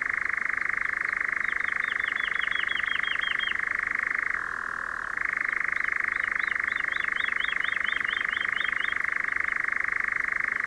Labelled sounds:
European Nightjar (Caprimulgus europaeus)
- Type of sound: song